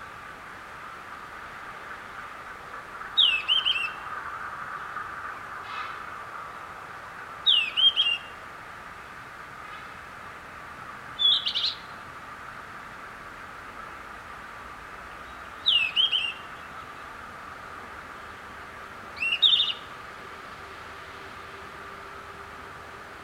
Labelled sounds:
Yellow-rumped Flycatcher (Ficedula zanthopygia)
- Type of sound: song